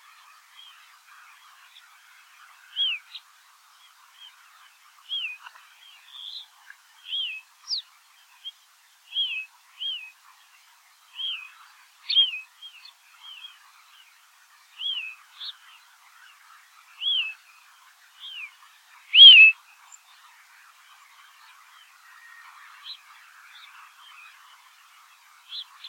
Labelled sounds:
Black-crowned Sparrow-Lark (Eremopterix nigriceps)